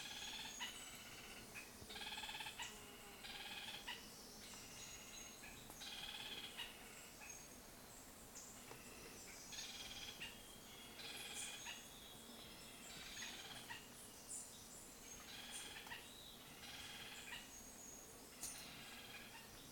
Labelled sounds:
McConnell's Spinetail (Synallaxis macconnelli)
- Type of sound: song